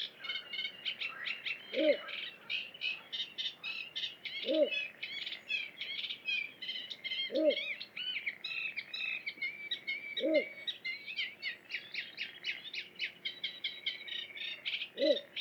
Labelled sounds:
Little Bittern (Ixobrychus minutus)
- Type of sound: song